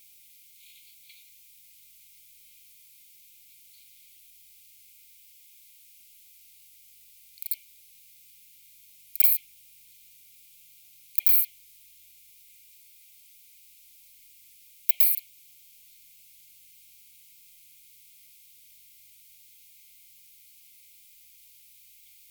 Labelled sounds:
Cyprian Plump Bush-cricket (Isophya mavromoustakisi)
- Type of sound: calling song